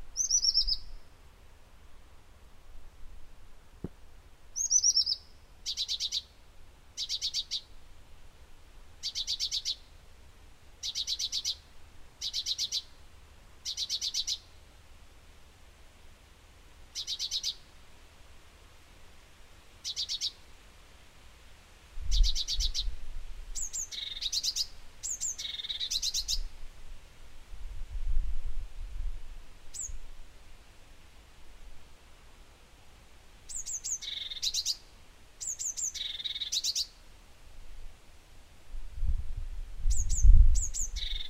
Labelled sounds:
Blyth's Reed Warbler (Acrocephalus dumetorum)
- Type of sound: song